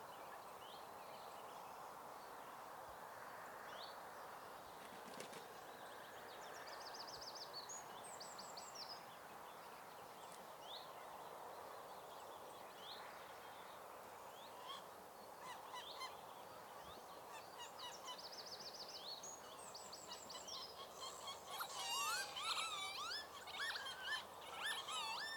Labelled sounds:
Northern Lapwing (Vanellus vanellus)